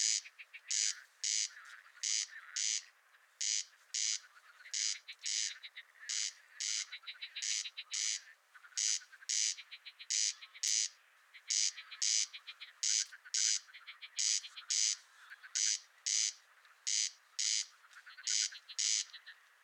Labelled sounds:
Corn Crake (Crex crex)
- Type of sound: song